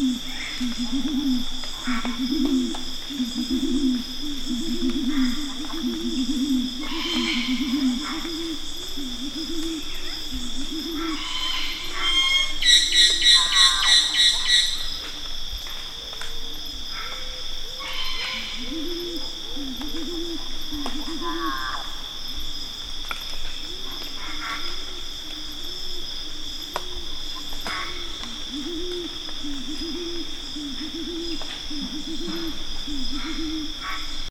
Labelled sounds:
Zoe's Imperial Pigeon (Ducula zoeae)
- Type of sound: song